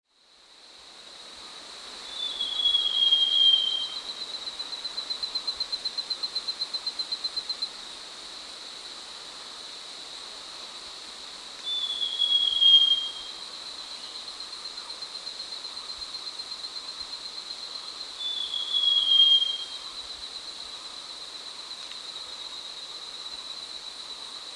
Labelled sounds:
Black-headed Sibia (Heterophasia desgodinsi)
- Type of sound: song
- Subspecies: robinsoni
- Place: Deo Nui San, Vietnam
- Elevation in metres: 1300